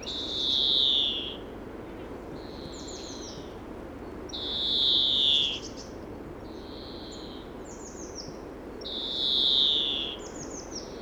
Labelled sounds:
European Greenfinch (Chloris chloris)
- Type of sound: call